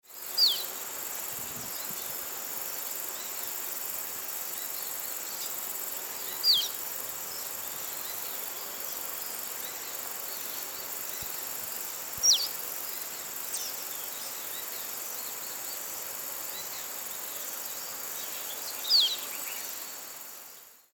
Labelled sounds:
Chestnut-bellied Seedeater (Sporophila castaneiventris)
- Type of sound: call
- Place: Roura, Cacao, bourg, French Guiana
- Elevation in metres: 50
- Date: 2010-07-08